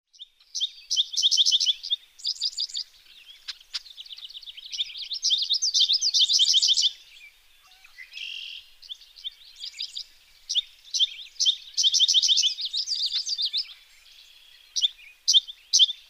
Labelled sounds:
Dickcissel (Spiza americana)
- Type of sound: song
- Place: Sax-Zim Bog, St. Louis Co., Minnesota, United States
- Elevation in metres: 400
- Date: 2021-06-19 04:56